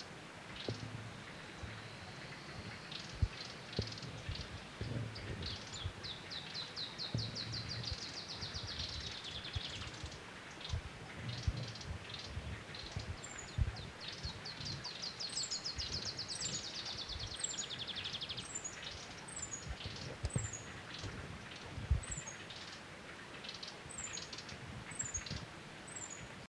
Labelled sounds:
Grey-breasted Wood Wren (Henicorhina leucophrys)
- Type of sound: song